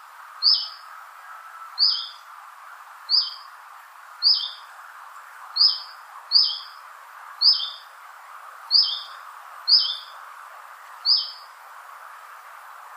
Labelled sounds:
Common Chiffchaff (Phylloscopus collybita)
- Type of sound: call